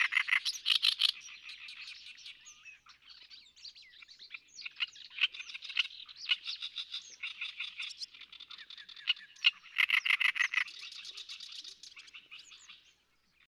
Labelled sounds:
Oriental Reed Warbler (Acrocephalus orientalis)
- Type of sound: song